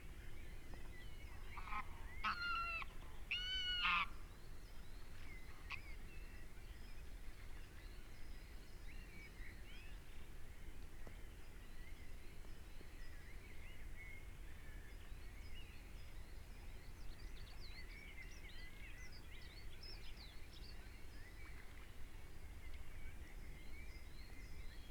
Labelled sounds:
Greylag Goose (Anser anser)
- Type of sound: call, wing flaps
- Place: Dervaig, Argyll and Bute, United Kingdom
- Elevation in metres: 0
- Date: 2015-04-13 05:48